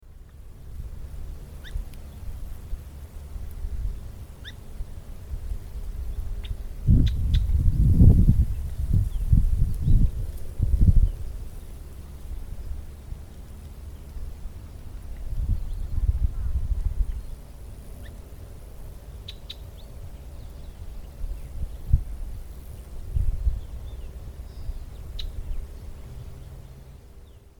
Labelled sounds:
Chinspot Batis (Batis molitor)
- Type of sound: call
- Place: Inhaca island, Mozambique
- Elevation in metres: 20
- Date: 2012-06-17 10:30
- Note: Calls by female, while feeding